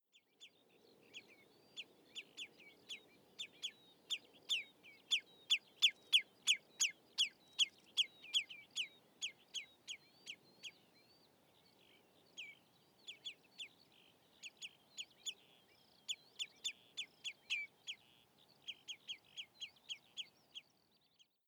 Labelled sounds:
Common Redshank (Tringa totanus)
- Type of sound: alarm call
- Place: Coastal meadows near Põgari-Sassi, Estonia
- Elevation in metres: 0
- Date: 2019-06-03 08:00